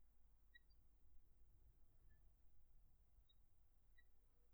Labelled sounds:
Eurasian Hobby (Falco subbuteo)
- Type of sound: call
- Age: adult
- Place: Arrondissement de Grenoble (near Sinard), Isère, Auvergne-Rhône-Alpes, France
- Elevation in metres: 800
- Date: 2023-08-23 19:00